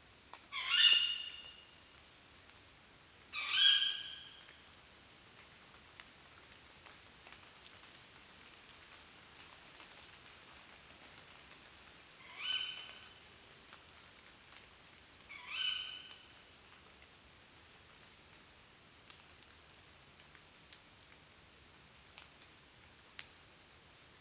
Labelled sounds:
Tawny Owl (Strix aluco)
- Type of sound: call